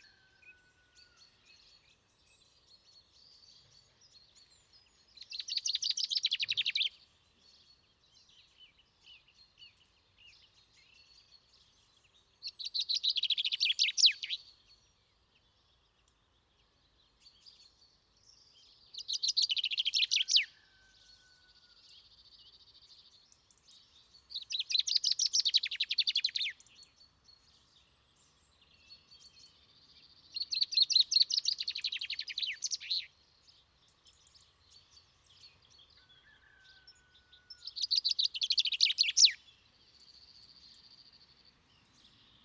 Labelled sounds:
Common Chaffinch (Fringilla coelebs)
- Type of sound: song